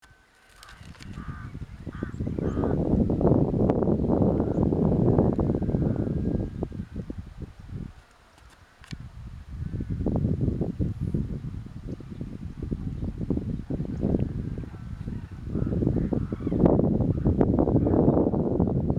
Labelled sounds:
Rook (Corvus frugilegus)
- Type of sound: flight call
- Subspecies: frugilegus
- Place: Toky, Pidvolochys'kyi district, Ternopil's'ka oblast, Ukraine
- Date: 2019-04-18 10:30